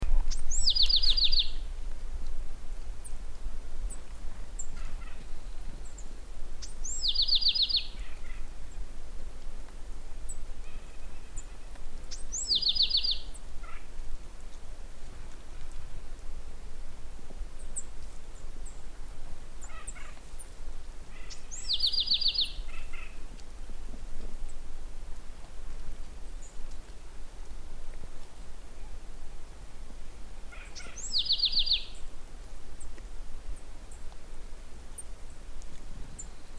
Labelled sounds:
Bewick's Wren (Thryomanes bewickii)
- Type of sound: song
- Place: FR 42, Upper Cave Creek Canyon, Cochise County, Arizona, United States
- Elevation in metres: 1800
- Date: 2014-01-01 08:23